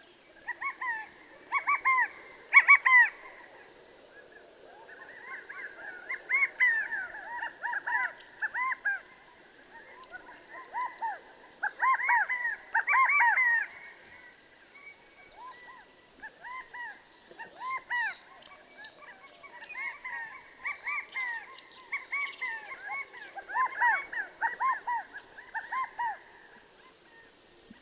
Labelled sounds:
California Quail (Callipepla californica)